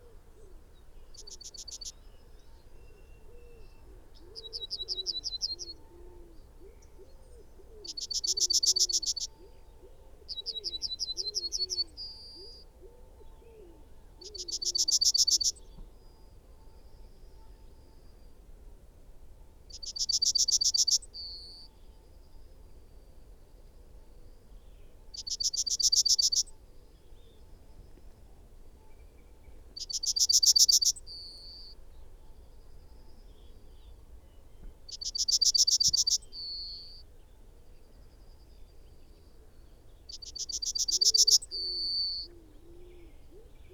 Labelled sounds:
Yellowhammer (Emberiza citrinella)